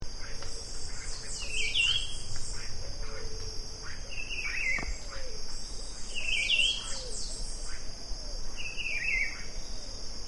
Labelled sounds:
Buff-throated Saltator (Saltator maximus)
- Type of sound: song
- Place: Reserva Ecológica de Guapi Açu (REGUA), RJ, Brazil
- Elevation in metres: 30
- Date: 2011-12-07 07:54
- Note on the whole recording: Natural song. Signal amped about 10dB. Recorded from the footpaths around the large wetlands on the reserve grounds